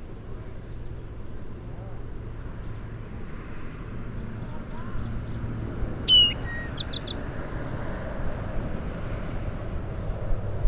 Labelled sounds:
Eastern Towhee (Pipilo erythrophthalmus)
- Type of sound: song